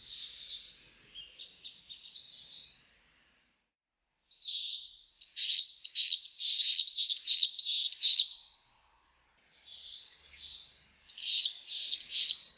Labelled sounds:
Pallid Swift (Apus pallidus)
- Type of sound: call